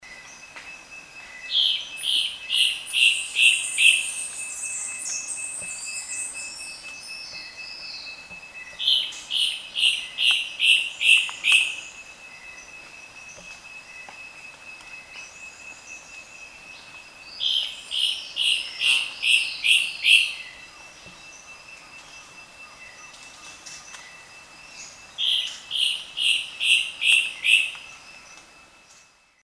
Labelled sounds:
Black-billed Scythebill (Campylorhamphus falcularius)
- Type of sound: song
- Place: Boa Nova, BA - wet forest, Brazil
- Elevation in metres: 825
- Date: 2002-07-24 08:03